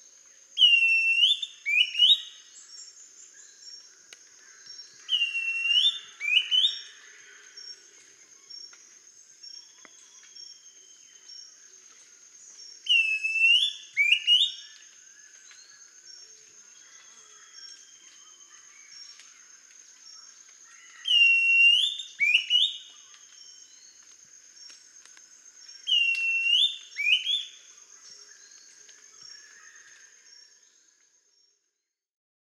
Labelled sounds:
Russet-winged Schiffornis (Schiffornis stenorhyncha)